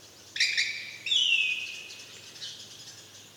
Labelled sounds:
Grey Currawong (Strepera versicolor)
- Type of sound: flight call
- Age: adult
- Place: Horsnell Gully, Adelaide Hills Council, South Australia, Australia
- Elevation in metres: 280
- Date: 2021-05-09 17:00